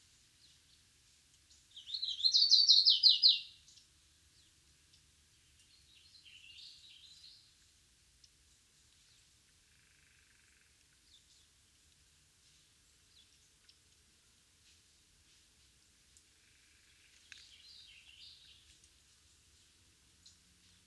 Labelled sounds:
Painted Whitestart (Myioborus pictus)
- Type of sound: song
- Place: San Augustin Etla, camino al bosque, Mexico
- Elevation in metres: 1900
- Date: 2021-02-06 09:00
- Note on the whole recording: wildtronics mono amplified TAscam Dr05 drumming in BG probably of Ladder-backed Woodpecker